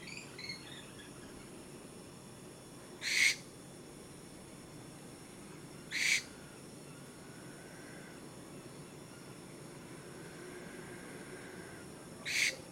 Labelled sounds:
American Barn Owl (Tyto furcata)